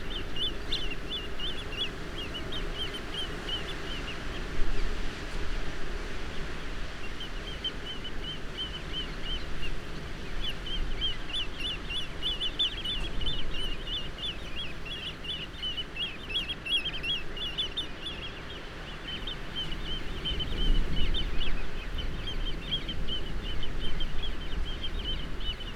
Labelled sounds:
Great Crested Grebe (Podiceps cristatus)
- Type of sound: call